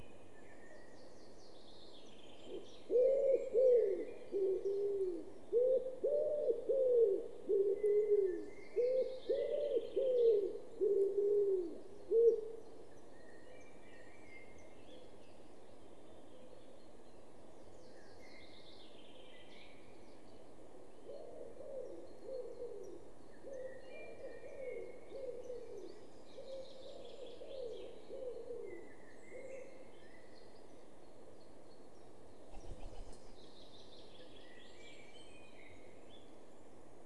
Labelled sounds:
Common Wood Pigeon (Columba palumbus)
- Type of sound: song
- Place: Bieszczady Mts., Gmina Cisna, leski, Podkarpackie Voivodeship, Poland
- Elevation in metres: 650
- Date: 2020-05-10 6:30
- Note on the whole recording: automatic record - SM4; 2 males, 0:32 wingbeats